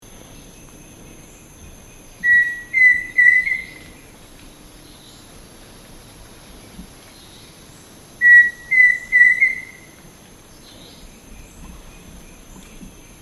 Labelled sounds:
Pheasant Cuckoo (Dromococcyx phasianellus)
- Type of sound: song
- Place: Canopy Tower, Panama
- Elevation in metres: 200
- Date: 2006-05-03 13:00